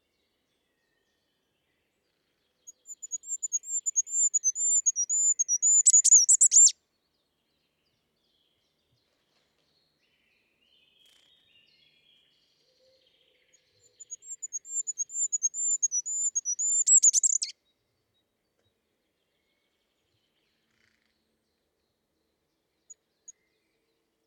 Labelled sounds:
Goldcrest (Regulus regulus)
- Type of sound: song